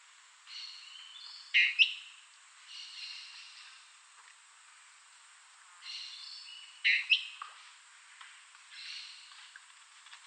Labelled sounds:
Dwarf Tyrant-Manakin (Tyranneutes stolzmanni)
- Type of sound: song
- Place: R’o Yanayacu area near Muyuna lodge, Loreto, Peru
- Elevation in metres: 90
- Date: 2015-05-27 15:30